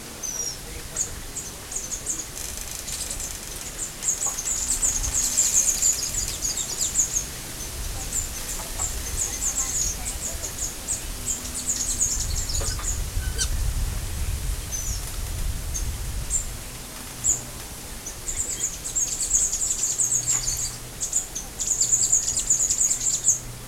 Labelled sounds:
Scrub Tanager (Stilpnia vitriolina)
- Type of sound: song
- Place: Anapoima, Cundinamarca, Colombia
- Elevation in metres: 700
- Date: 2013-08-19 09:47